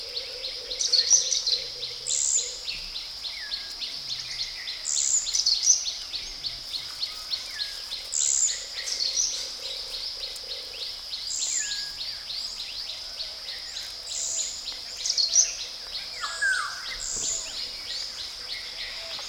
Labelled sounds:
Grey-crowned Prinia (Prinia cinereocapilla)
- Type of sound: call
- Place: Chitwan National Park, Nepal
- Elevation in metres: 200
- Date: 2017-04-25 11:30
- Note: Same bird as XC393732